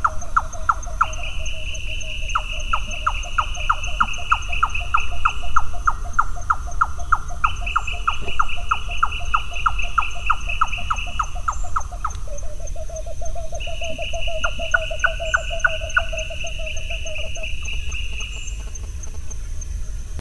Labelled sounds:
Jungle Nightjar (Caprimulgus indicus)
- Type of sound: flight call